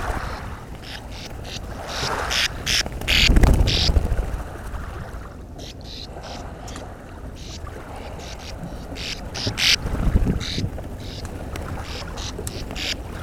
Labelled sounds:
Sand Martin (Riparia riparia)